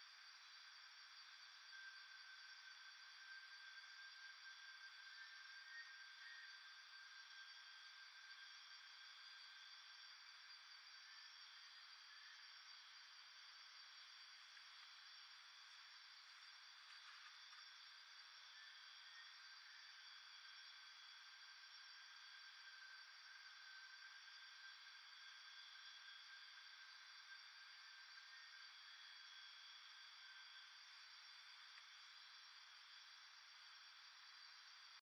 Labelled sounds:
Pheasant Cuckoo (Dromococcyx phasianellus)
- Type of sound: song